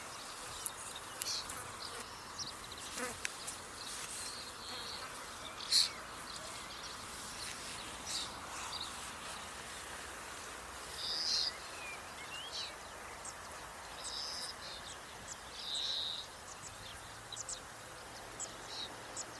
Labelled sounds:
Spotless Starling (Sturnus unicolor)
- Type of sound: flight call
- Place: Estuário do Âncora, Caminha, Viana do Castelo, Portugal
- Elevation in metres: 0
- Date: 2022-07-09 08:43